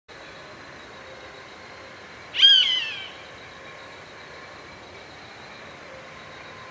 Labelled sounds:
Roadside Hawk (Rupornis magnirostris)
- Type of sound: call
- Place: Içara, Içara, Santa Catarina, Brazil
- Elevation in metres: 50
- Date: 2011-06-30 10:00